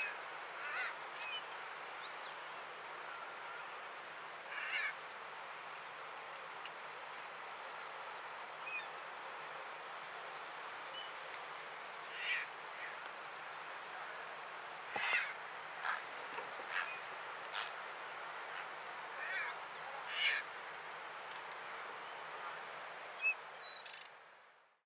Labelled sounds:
Caspian Tern (Hydroprogne caspia)